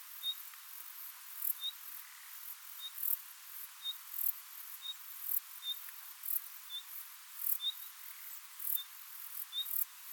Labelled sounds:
Common Nightingale (Luscinia megarhynchos)